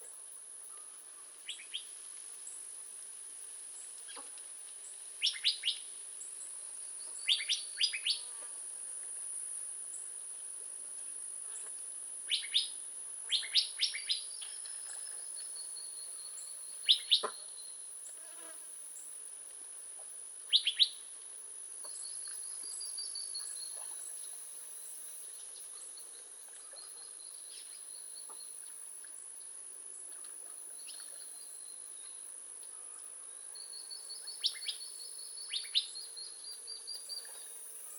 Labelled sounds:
Curve-billed Thrasher (Toxostoma curvirostre)
- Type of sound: call